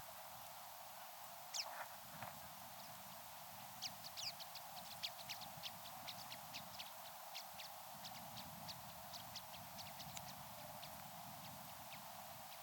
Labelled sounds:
Blyth's Pipit (Anthus godlewskii)
- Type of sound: flight call
- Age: adult
- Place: 大宁水库及其东部永定河废弃河道, Beijing, China
- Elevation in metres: 45
- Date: 2022-05-14 14:00